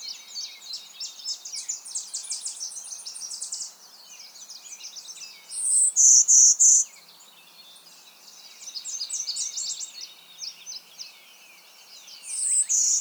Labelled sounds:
Golden-winged Warbler (Vermivora chrysoptera)
- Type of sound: song